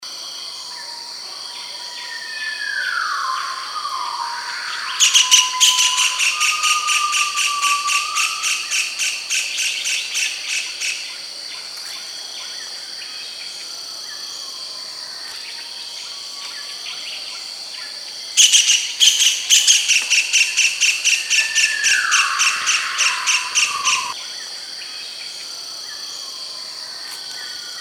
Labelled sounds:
White-throated Kingfisher (Halcyon smyrnensis)
- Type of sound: call
- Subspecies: smyrnensis
- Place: Dong Nai, Tân Phú, Đồng Nai, Vietnam
- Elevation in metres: 120
- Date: 2018-03-20 06:15
- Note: One perched high up in tree, above the river at Park HQ